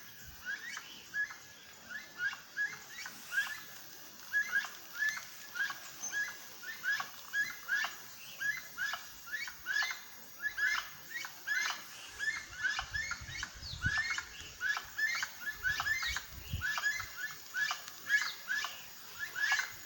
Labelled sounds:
Grey-headed Chachalaca (Ortalis cinereiceps)
- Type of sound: alarm call